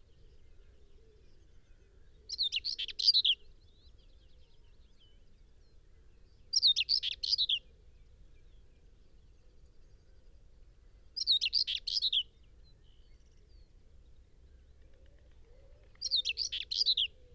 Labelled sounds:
Common Whitethroat (Curruca communis)
- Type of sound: song